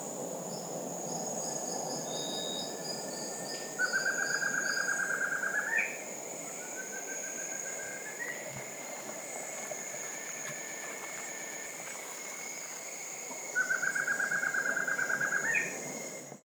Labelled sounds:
Black-crowned Antshrike (Thamnophilus atrinucha)
- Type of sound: song